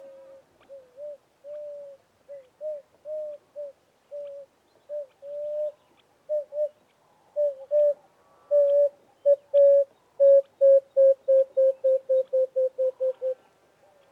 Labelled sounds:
Emerald-spotted Wood Dove (Turtur chalcospilos)
- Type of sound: song
- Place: Makana Local Municipality (near Kings Heights), Western District, Eastern Cape, South Africa
- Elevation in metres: 260
- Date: 2021-10-10 11:30